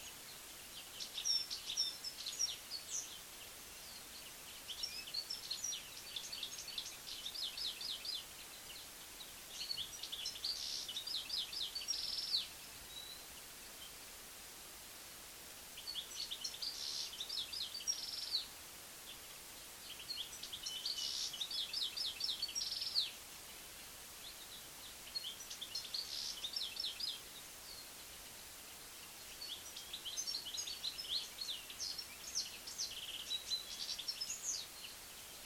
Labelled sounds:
European Goldfinch (Carduelis carduelis)